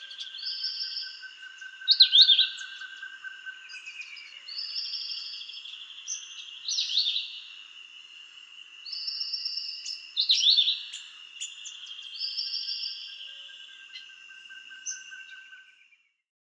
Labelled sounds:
Buff-cheeked Greenlet (Pachysylvia muscicapina)
- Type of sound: song